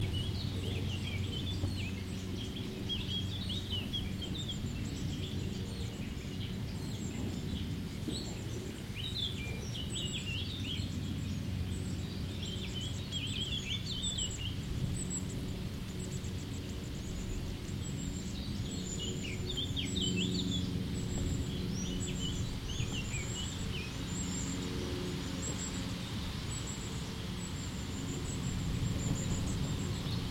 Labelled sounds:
Long-tailed Tit (Aegithalos caudatus)
- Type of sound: alarm call, song
- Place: Saint-Michel-en-Brenne, Indre, Centre-Val de Loire, France
- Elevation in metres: 90
- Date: 2019-05-05 10:30
- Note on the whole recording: 4 Aegithalos caudatus persistently invade the territory of a Sylvia atricapilla who protests vehemently